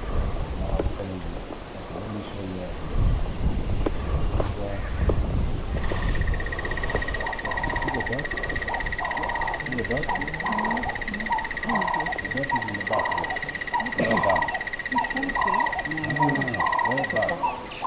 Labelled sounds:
Crested Barbet (Trachyphonus vaillantii)
- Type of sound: call